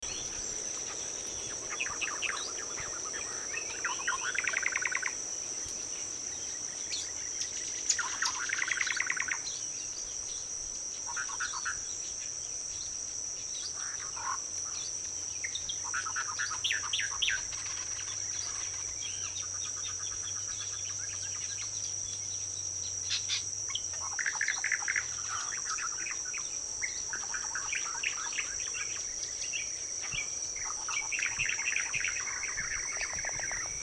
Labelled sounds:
Greater Swamp Warbler (Acrocephalus rufescens)
- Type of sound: song
- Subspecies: ansorgei
- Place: Lake Kanyaboli, Siaya, Kenya
- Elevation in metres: 1100
- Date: 2020-03-04 09:00